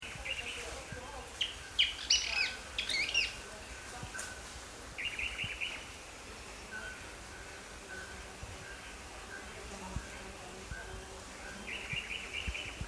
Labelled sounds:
Serra do Mar Tyrant-Manakin (Neopelma chrysolophum)
- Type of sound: song
- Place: Intervales State Park. Residential area, Brazil
- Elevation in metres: 800
- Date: 2011-11-07